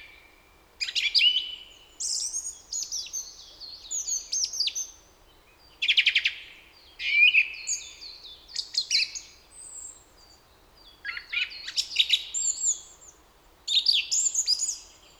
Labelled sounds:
Song Thrush (Turdus philomelos)
- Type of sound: song